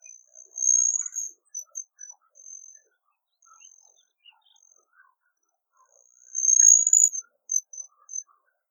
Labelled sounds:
Broad-tailed Hummingbird (Selasphorus platycercus)
- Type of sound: flight call
- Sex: male
- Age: adult
- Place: Wyman Canyon, Inyo County, California, United States
- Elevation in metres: 2400
- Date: 2020-05-24 09:00